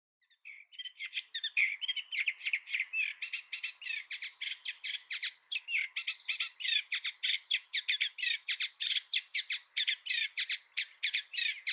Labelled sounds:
Eurasian Reed Warbler (Acrocephalus scirpaceus)
- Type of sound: song
- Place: Åsnes, Hedmark, Norway
- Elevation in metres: 220
- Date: 2013-06-05 20:30